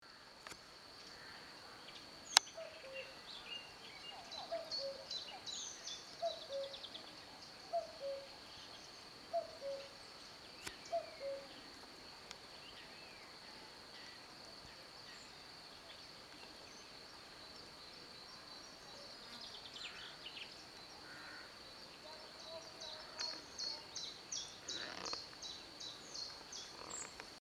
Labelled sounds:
Common Cuckoo (Cuculus canorus)
- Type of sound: song
- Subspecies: canorus
- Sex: male
- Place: Toky, Pidvolochys'kyi district, Ternopil's'ka oblast, Ukraine
- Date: 2016-05-22 18:56